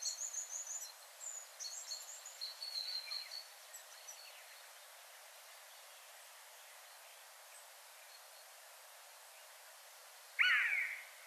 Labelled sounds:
Common Buzzard (Buteo buteo)
- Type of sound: call